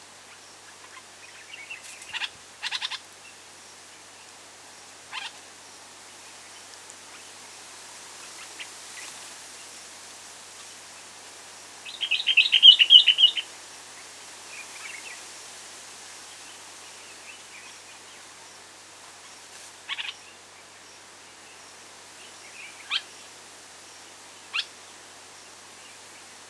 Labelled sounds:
Dark-capped Bulbul (Pycnonotus tricolor)
- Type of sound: call, song
- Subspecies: tricolor
- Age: adult
- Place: Mara Ngenche Camp, Mara, Narok County, Kenya
- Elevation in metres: 1500
- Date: 2023-10-05 07:32
- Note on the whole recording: Bird calling while foraging in low bush in riverine forest, sings from perch. Second bird calls towards the end of the recording. Recording amplified and high pass filter applied using Audacity